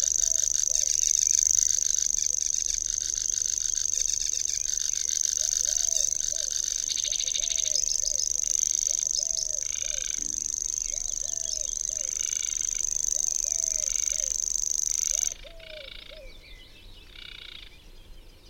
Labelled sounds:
Common Grasshopper Warbler (Locustella naevia)
- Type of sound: song